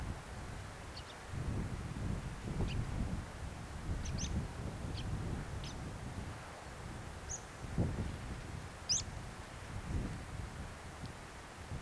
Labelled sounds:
Water Pipit (Anthus spinoletta)
- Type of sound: call, flight call
- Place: Schlappinerjoch, Gargellen, Bez. Bludenz, Vorarlberg, Austria
- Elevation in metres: 2200
- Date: 2021-09-26 09:00
- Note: mountain pass, 2200m